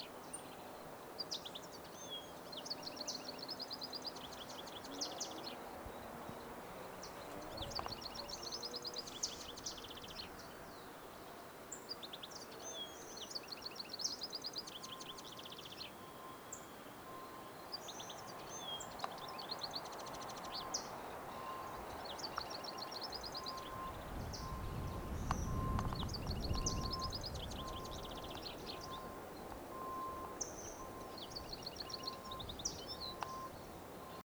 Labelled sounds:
European Goldfinch (Carduelis carduelis)
- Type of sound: song